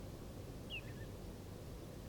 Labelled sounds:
Common Redshank (Tringa totanus)
- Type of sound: nocturnal flight call
- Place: Arrondissement de Caen (near Feuguerolles-Bully), Calvados, Normandie, France
- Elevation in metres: 60
- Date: 2022-08-27 03:12